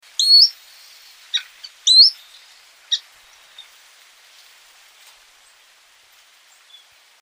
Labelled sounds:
Pale-headed Jacamar (Brachygalba goeringi)
- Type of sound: call
- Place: Hato El Cedral, Los Llanos, Venezuela
- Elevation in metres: 90
- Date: 2009-02-14